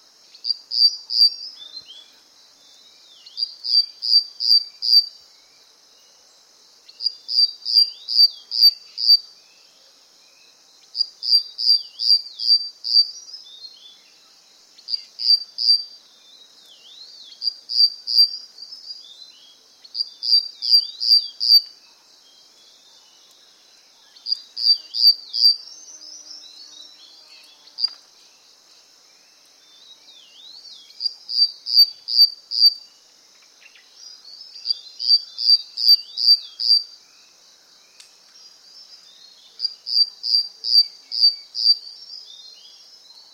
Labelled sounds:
Javan Bush Warbler (Locustella montis)
- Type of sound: song